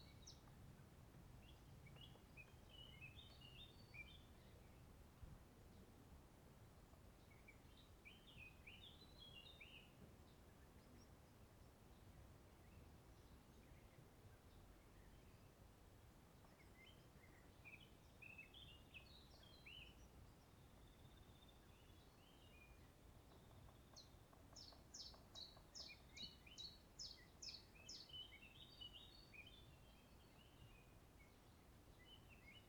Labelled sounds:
Common Chiffchaff (Phylloscopus collybita)